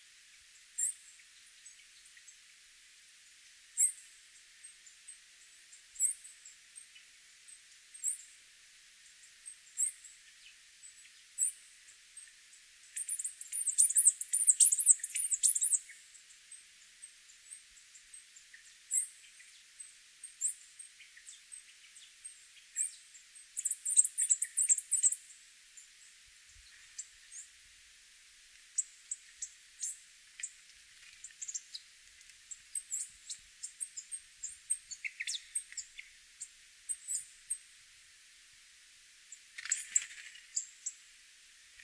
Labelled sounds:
Lacrimose Mountain Tanager (Anisognathus lacrymosus)